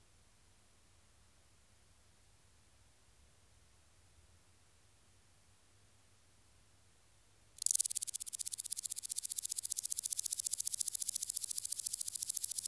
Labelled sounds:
Woodland Grasshopper (Omocestus rufipes)
- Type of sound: calling song
- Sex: male
- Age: adult
- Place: Eijs, Railway verge Eijs, Netherlands
- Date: 1993-07-13
- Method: studio recording
- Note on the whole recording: mic-att, h.pass, 2m 1 met 1 poot, hard en reson., 25,5°C, setting:3,5